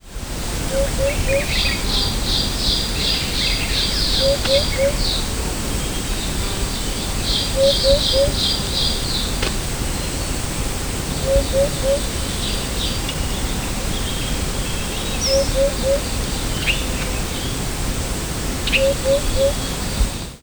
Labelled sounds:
Eurasian Hoopoe (Upupa epops)
- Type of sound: song
- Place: Doi Ang Khang, Chiang Mai, Thailand
- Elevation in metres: 1600
- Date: 1991-03-26